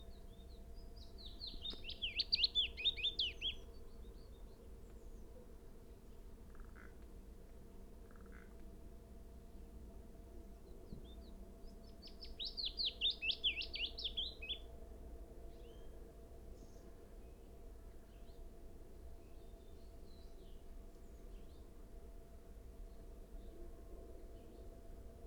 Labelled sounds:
Willow Warbler (Phylloscopus trochilus)
- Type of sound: song
- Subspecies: trochilus
- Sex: male
- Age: adult
- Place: Ryedale District (near West Lutton), North Yorkshire, England, United Kingdom
- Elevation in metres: 100
- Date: 2020-08-03 06:39